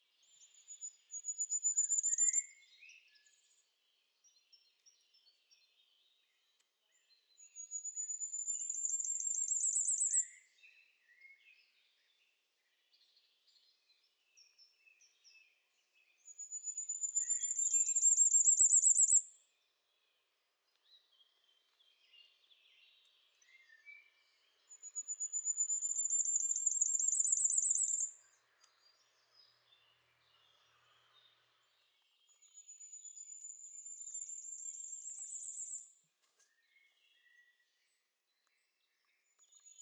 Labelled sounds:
Common Firecrest (Regulus ignicapilla)
- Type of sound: song
- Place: Rochefort-en-Yvelines, Yvelines, Île-de-France, France
- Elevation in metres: 110
- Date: 2020-05-16 21:00